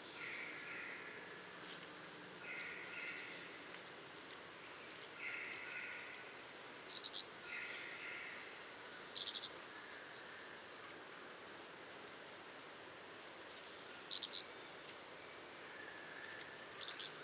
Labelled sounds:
White-browed Scrubwren (Sericornis frontalis)
- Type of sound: call